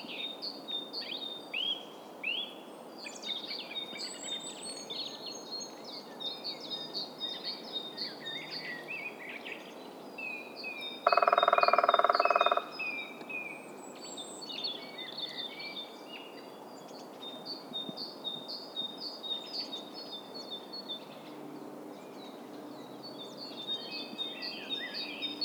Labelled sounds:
Grey-headed Woodpecker (Picus canus)
- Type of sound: drumming